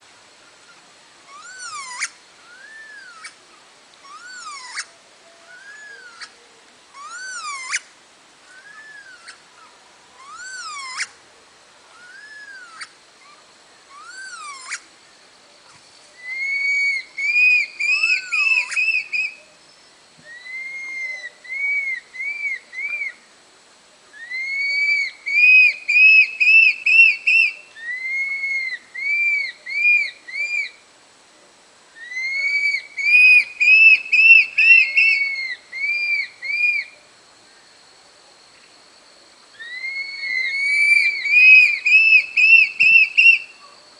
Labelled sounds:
Tufted Antshrike (Mackenziaena severa)
- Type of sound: call, song
- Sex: female, male
- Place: Doutor Pedrinho, Santa Catarina, Brazil
- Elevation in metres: 650
- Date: 2014-01-23 08:40